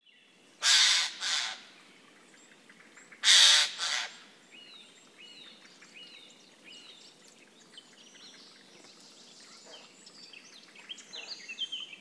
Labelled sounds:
Eurasian Jay (Garrulus glandarius)
- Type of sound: call
- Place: Sainte-Colombe-sur-Guette, Aude, Occitanie, France
- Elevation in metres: 1200
- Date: 2021-05-09 09:10
- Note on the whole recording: m10 + internal mics (right side only, I'm afraid my m10 is getting too old...)